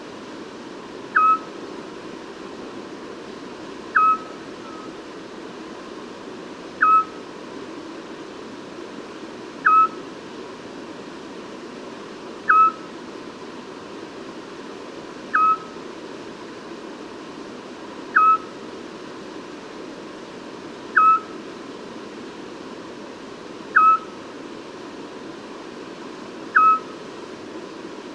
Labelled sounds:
Eurasian Scops Owl (Otus scops)
- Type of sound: song